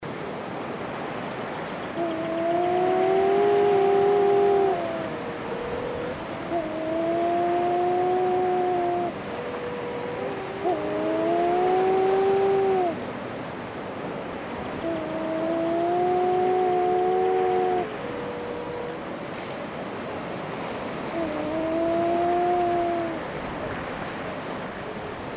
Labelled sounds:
Wedge-tailed Shearwater (Ardenna pacifica)
- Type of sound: call
- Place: Kilauea, Kauai County, Hawaii, United States
- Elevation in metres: 10
- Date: 2015-04-04 14:30